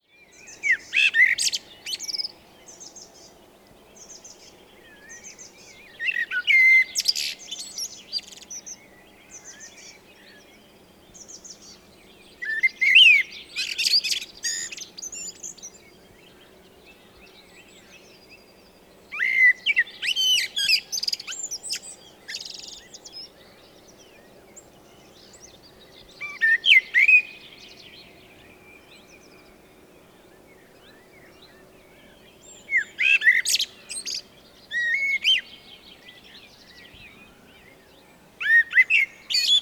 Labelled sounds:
Common Blackbird (Turdus merula)
- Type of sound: song
- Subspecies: merula
- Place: Lavastrie, Cantal, Auvergne Rhône-Alpes, France
- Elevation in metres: 750
- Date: 2016-04-10 09:20